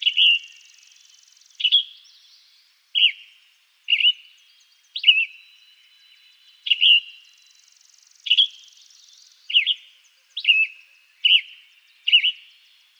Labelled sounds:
Western Tanager (Piranga ludoviciana)
- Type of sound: song